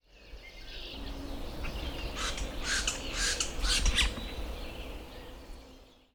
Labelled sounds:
Yellow-bellied Sapsucker (Sphyrapicus varius)
- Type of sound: call
- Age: adult
- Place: Brownfield Bog WMA, Oxford Co., Maine, United States
- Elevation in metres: 120
- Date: 2017-06-11 6:10
- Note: 'Wack ah wack ah wack ah wack' - natural vocalization